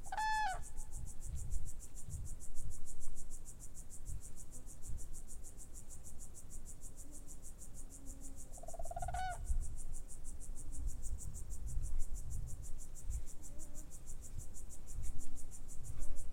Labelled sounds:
Common Crane (Grus grus)
- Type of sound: call